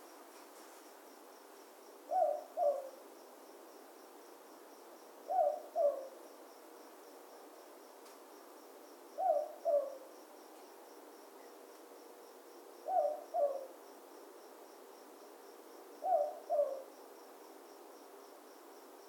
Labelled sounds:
Australian Boobook (Ninox boobook)
- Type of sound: call